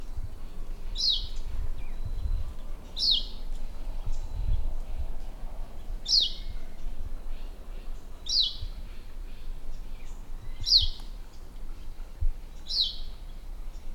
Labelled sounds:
Painted Whitestart (Myioborus pictus)
- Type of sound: call
- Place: Near Las Abritas, San Luis Potosi, Mexico
- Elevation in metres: 2000
- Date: 2005-12-31 9:00